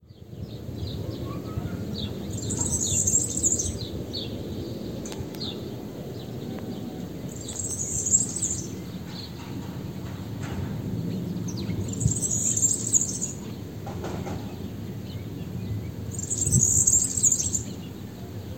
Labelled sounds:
European Serin (Serinus serinus)
- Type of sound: song
- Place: Soto del Real, Spain
- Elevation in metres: 950
- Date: 2020-03-15 12:57